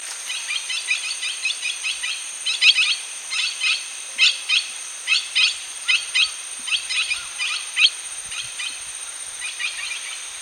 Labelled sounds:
Dusky Parrot (Pionus fuscus)
- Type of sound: flight call
- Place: Roura, Montagne des Chevaux, French Guiana
- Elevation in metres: 110
- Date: 2017-09-30 17:30